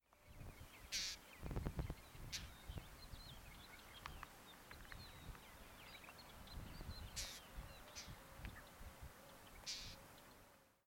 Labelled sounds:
Pied Wheatear (Oenanthe pleschanka)
- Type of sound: call
- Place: Lulu Island, Abu Dhabi, United Arab Emirates
- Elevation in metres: 0
- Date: 2020-03-09 09:00
- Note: Calls of a migrant male